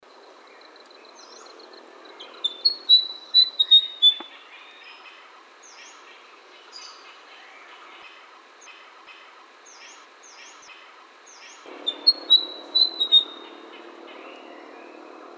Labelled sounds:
White-throated Fantail (Rhipidura albicollis)
- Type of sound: song
- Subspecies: cinerascens
- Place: Deo Nui San Pass, Di Linh, Vietnam
- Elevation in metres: 1150
- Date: 2014-03-14 06:56
- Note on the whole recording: Same bird as on XC175307